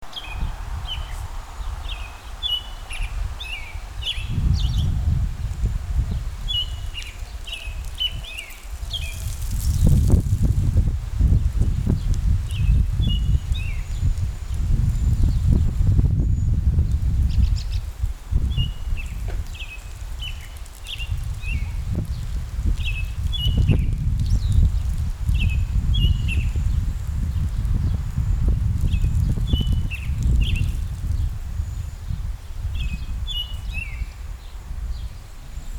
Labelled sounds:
American Robin (Turdus migratorius)
- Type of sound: call, song
- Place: Sugar Land, Fort Bend County, Texas, United States
- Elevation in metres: 20
- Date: 2015-03-25 18:08
- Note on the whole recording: Perched in the high portion of the tree with a flock of Cedar Waxwing (Bombycilla cedrorum that joined him